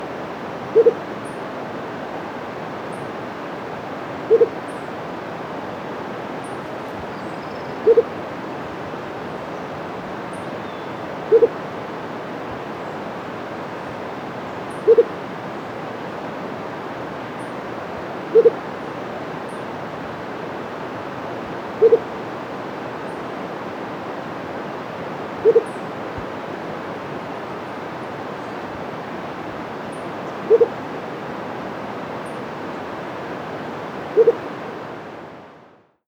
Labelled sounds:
Andean Motmot (Momotus aequatorialis)
- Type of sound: call, song
- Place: Ibagué, Tolima, Colombia
- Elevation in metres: 2100
- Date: 2020-07-21 10:00